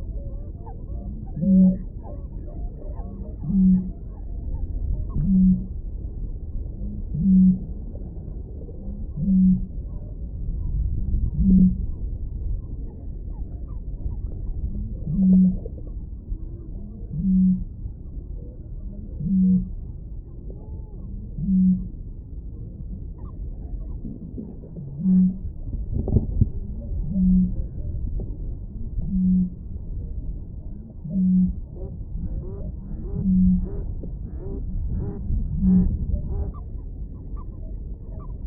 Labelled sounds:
Eurasian Bittern (Botaurus stellaris)
- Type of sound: song